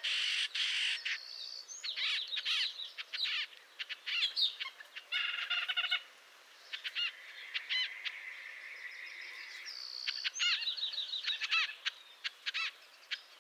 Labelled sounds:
White-breasted Nuthatch (Sitta carolinensis)